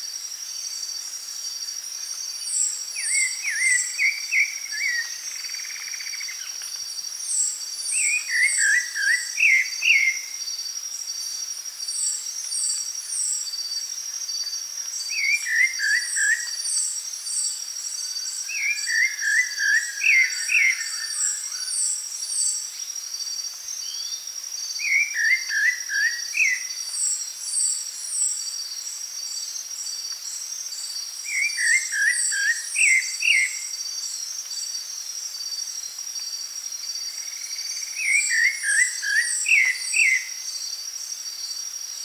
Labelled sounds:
Pale-breasted Thrush (Turdus leucomelas)
- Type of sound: song